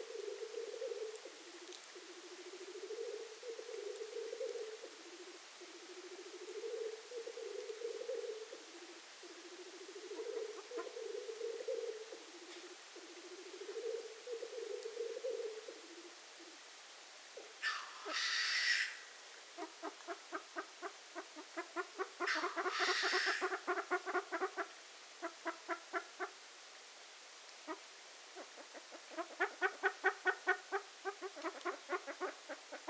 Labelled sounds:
Black Grouse (Lyrurus tetrix)